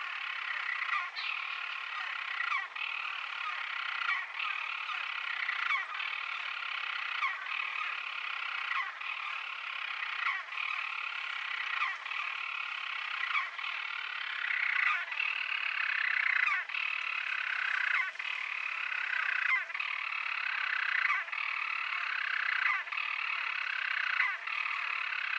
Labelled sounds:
European Storm Petrel (Hydrobates pelagicus)